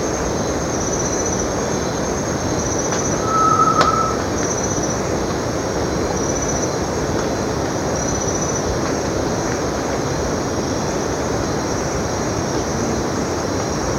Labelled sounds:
Grey Tinamou (Tinamus tao)
- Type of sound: female song